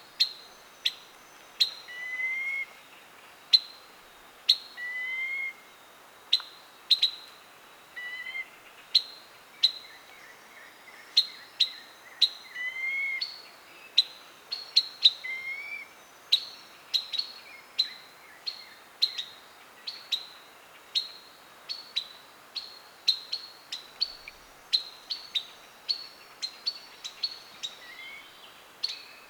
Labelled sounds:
Streaked Wren-Babbler (Gypsophila brevicaudata)
- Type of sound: alarm call